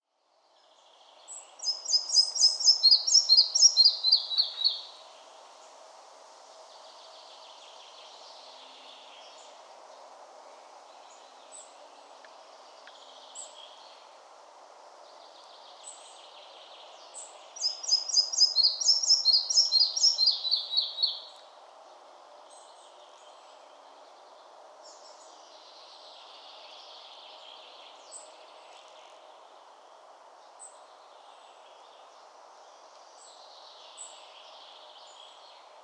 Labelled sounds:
Red-breasted Flycatcher (Ficedula parva)
- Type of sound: song
- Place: Stora Tuvan, Umeälvens delta nature reserve, Umeå, Västerbotten County, Sweden
- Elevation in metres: 0
- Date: 2021-06-16 16:30